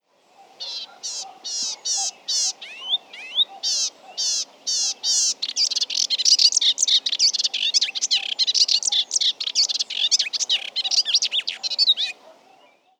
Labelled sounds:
Melodious Warbler (Hippolais polyglotta)
- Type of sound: song
- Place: Varen, Tarn-et-Garonne, Occitanie, France
- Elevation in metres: 240
- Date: 2020-05-19 08:35